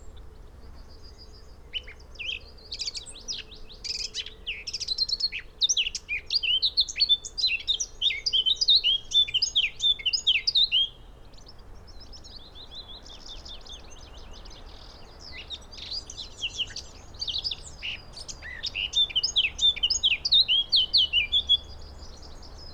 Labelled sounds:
Eurasian Blackcap (Sylvia atricapilla)
- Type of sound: song